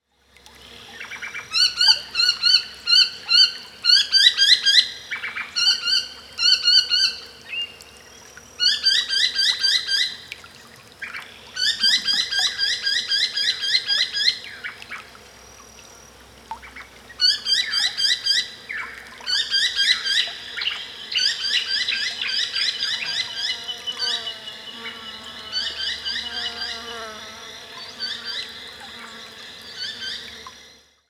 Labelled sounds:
Noisy Miner (Manorina melanocephala)
- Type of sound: call
- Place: Goulburn River National Park, New South Wales, Australia
- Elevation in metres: 260
- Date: 2016-07-19 16:30